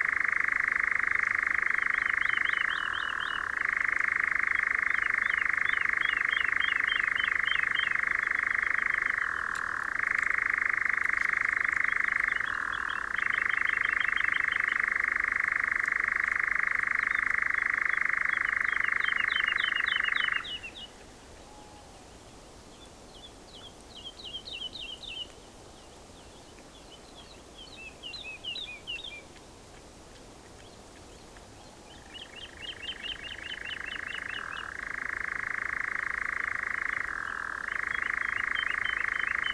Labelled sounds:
European Nightjar (Caprimulgus europaeus)
- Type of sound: song